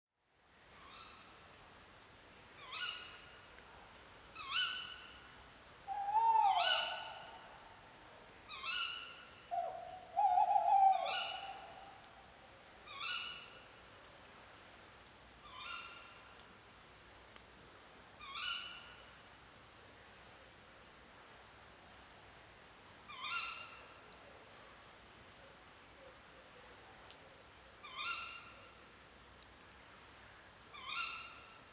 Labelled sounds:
Tawny Owl (Strix aluco)
- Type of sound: call, song
- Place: Velyki Berehy, Berehivs'kyi district, Zakarpattia Oblast, Ukraine
- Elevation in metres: 130
- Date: 2023-04-28 00:40